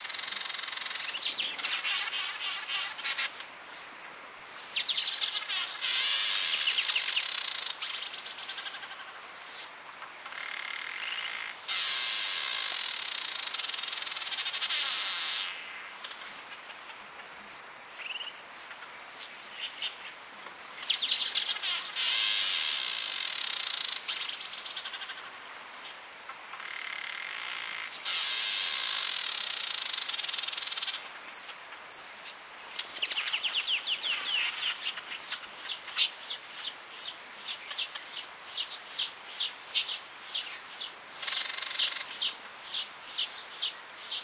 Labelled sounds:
Southern Masked Weaver (Ploceus velatus)
- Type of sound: call
- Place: Central Karoo DC, Central Karoo DC, Western Cape, South Africa
- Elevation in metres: 1100
- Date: 2015-10-15 07:00
- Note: Birds seen calling around nests in an Acacia tree overlooking a stream in the central Karoo in spring